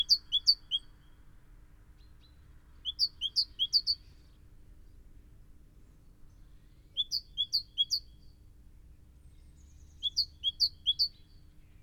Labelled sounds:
Great Tit (Parus major)
- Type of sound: call
- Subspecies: newtoni
- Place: Ryedale District, North Yorkshire, England, United Kingdom
- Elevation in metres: 80
- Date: 2019-01-20 08:25